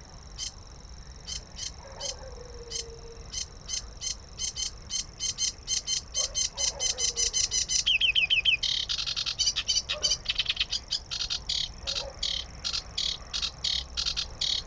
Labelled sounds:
Sedge Warbler (Acrocephalus schoenobaenus)
- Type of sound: song